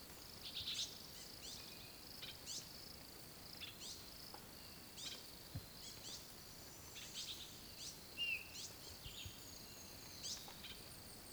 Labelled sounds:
Golden-rumped Euphonia (Chlorophonia cyanocephala)
- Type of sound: call